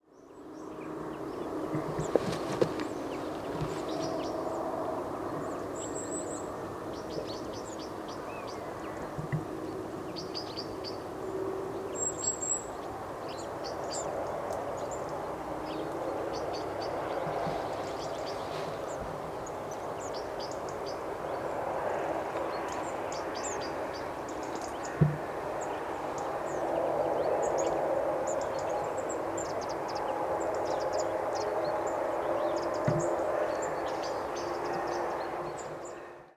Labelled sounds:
Olive-backed Pipit (Anthus hodgsoni)
- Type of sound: flight call
- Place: Arrondissement de Confolens (near Brillac), Charente, Nouvelle-Aquitaine, France
- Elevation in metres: 220
- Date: 2022-11-09 10:00